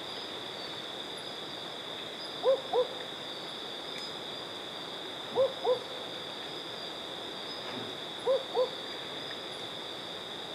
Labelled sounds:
Barking Owl (Ninox connivens)
- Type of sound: song